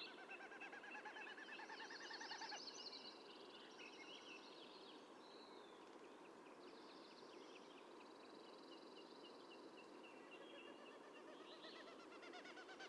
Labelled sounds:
Wilson's Snipe (Gallinago delicata)
- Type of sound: song